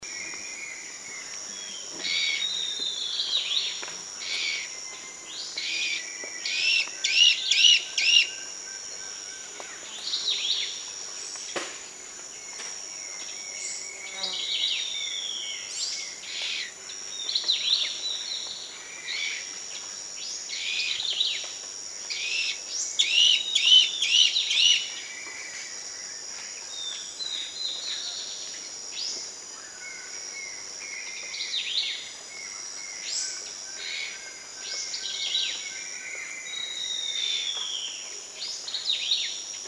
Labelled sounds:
Zimmer's Flatbill (Tolmomyias assimilis)
- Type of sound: song
- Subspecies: calamae
- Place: Guajará-Mirim, RO. c.20 km SE of Pakaas Palafitas Lodge, Brazil
- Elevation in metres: 130
- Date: 2003-03-28 07:00